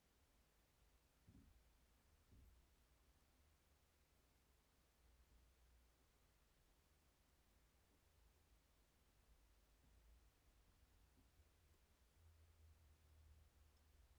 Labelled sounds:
Cyprian Plump Bush-cricket (Isophya mavromoustakisi)
- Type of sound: calling song